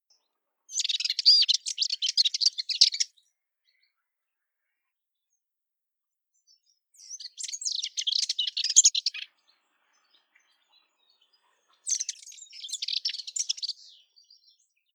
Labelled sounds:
Subalpine Warbler (Sylvia cantillans)
- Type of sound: song
- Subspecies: albistriata
- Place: Ersa, Haute-Corse, Corsica, France
- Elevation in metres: 0
- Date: 2019-04-13 07:00